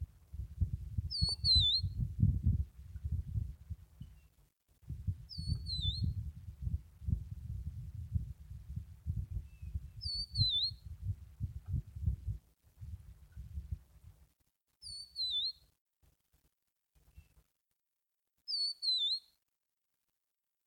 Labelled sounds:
Rufous-naped Lark (Mirafra africana)
- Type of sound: call
- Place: S212, Vredefort Dome area, Northern Free State, Free State, South Africa
- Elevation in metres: 1400
- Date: 2019-03-13 15:07
- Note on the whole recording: Bird sitting on low bush some 20m from roadside. Recorded with Nokia 2 cellphone